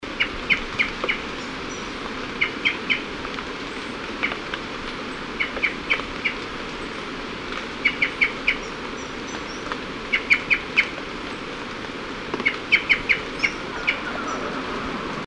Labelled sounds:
Glossy-black Thrush (Turdus serranus)
- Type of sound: call
- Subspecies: fuscobrunneus
- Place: PM Ecuador Napo: pass of Cord. de los Guacamayos
- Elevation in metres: 2300
- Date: 1991-09-27